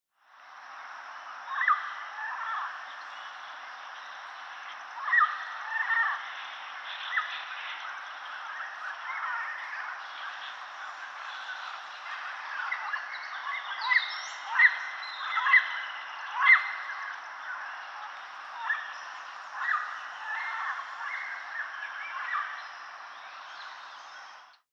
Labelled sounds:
Yellow-naped Amazon (Amazona auropalliata)
- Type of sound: call
- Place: Tarcoles mangroves, Puntarenas, Costa Rica
- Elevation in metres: 0
- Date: 2010-03-23 15:15
- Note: (Background: Mangrove Warbler)